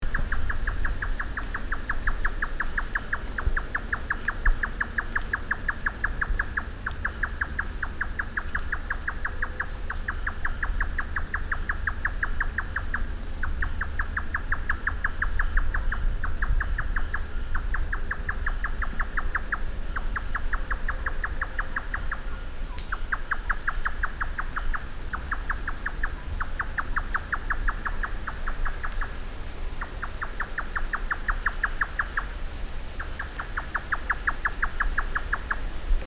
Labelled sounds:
Grey Nightjar (Caprimulgus jotaka)
- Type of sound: song
- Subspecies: jotaka
- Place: Dongzhai - Linsghan Temple Road, China
- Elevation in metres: 300
- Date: 2014-06-17 21:30